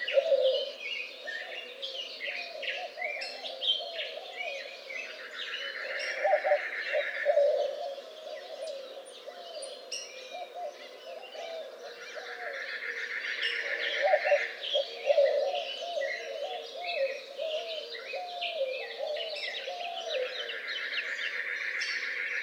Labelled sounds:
Cactus Wren (Campylorhynchus brunneicapillus)
- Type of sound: song